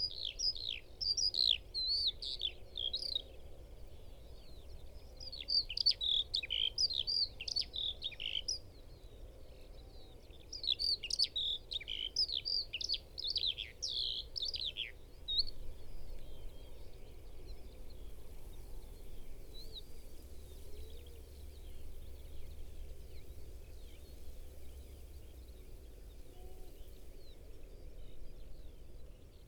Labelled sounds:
Eurasian Skylark (Alauda arvensis)